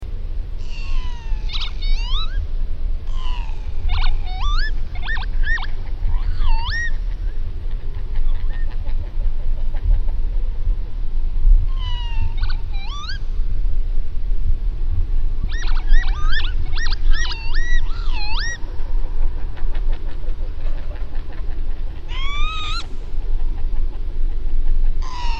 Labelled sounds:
Northern Lapwing (Vanellus vanellus)
- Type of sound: Wing-sound, alarm call, song
- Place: Skovsrod, Ry, Denmark
- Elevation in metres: 90
- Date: 2007-04-18 23:30
- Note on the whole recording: Territorial song from two males - with aggressive wing-noise. Anxious single-note calls are heard in the middle of the recording